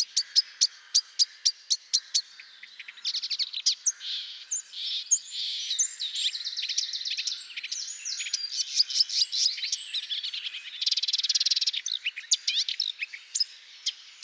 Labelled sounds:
Marsh Warbler (Acrocephalus palustris)